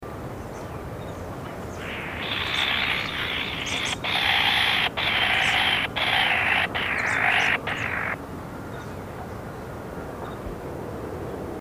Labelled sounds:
Black Rail (Laterallus jamaicensis)
- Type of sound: call
- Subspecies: salinasi
- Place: Elqui estuary, La Serena, Elqui Province, Coquimbo, Chile
- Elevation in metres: 0
- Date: 2012-11-23 08:30